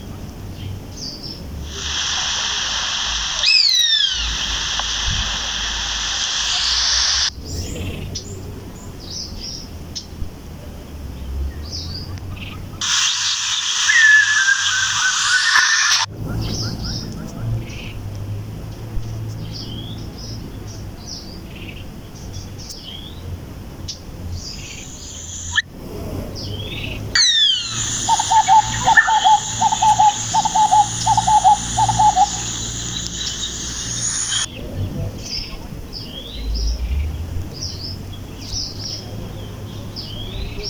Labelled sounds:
Lizard Buzzard (Kaupifalco monogrammicus)